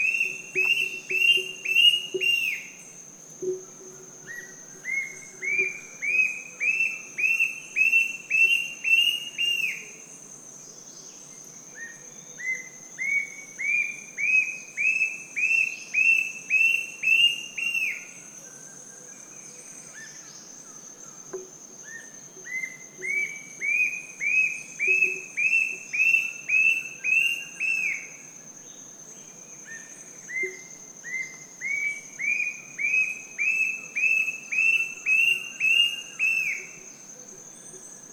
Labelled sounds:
Grey-hooded Attila (Attila rufus)
- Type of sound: song